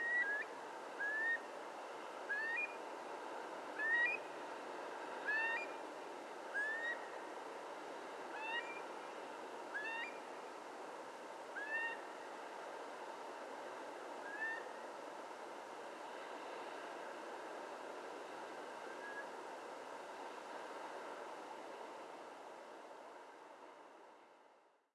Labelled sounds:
Eurasian Curlew (Numenius arquata)
- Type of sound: nocturnal flight call